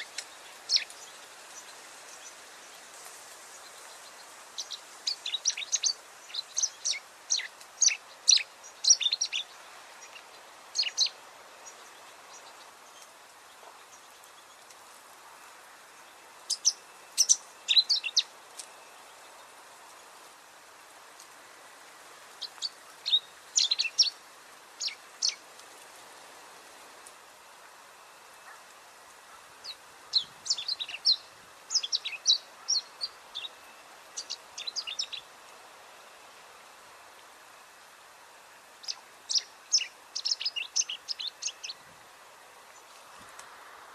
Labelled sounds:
Cetti's Warbler (Cettia cetti)
- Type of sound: song